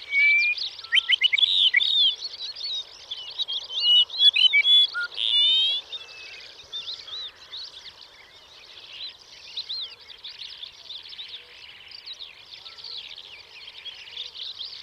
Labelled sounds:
Dupont's Lark (Chersophilus duponti)
- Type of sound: song